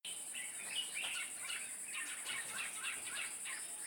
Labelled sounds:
Yellow-throated Leaflove (Atimastillas flavicollis)
- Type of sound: song
- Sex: male
- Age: adult
- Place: Mbam et Djerem National Park, WCS headquarters, Cameroon
- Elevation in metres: 850
- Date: 2019-03-13 06:00
- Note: Same male as XC530241